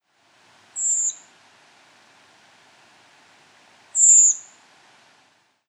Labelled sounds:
Redwing (Turdus iliacus)
- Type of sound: nocturnal flight call
- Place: Krokbäck, Umeå Municipality, Västerbottens län, Sweden
- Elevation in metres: 110
- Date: 2021-05-10 03:00